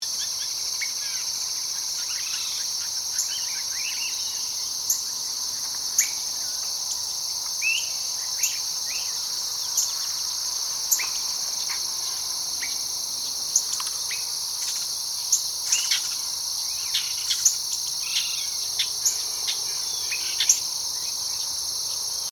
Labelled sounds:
Swainson's Thrush (Catharus ustulatus)
- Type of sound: call
- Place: Tama (near Burlington), Des Moines, Iowa, United States
- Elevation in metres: 220
- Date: 2020-09-14 08:00
- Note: Various call types and apparent sub-song, about 10m away on edge of deciduous woodland